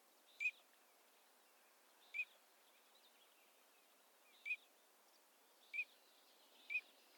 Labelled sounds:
Eurasian Teal (Anas crecca)
- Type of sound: call
- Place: Brusviken, Gotland, Sweden
- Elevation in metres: 0
- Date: 2015-05-26 06:24
- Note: Calls from a single bird in the sea close to the shore